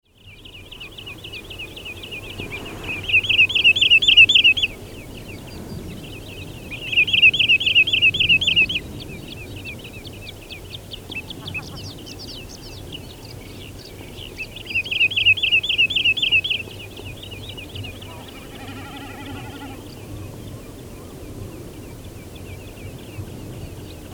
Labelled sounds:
Wood Sandpiper (Tringa glareola)
- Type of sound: song
- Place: Ugolnye Kopi, Anadyrskiy rayon, Chukotskiy, Russian Federation
- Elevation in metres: 20
- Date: 2017-06-07 10:00
- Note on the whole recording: Singing from a tall pole